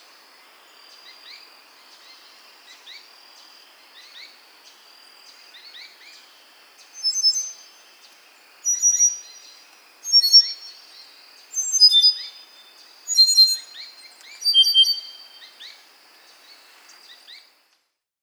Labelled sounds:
Andean Solitaire (Myadestes ralloides)
- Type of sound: song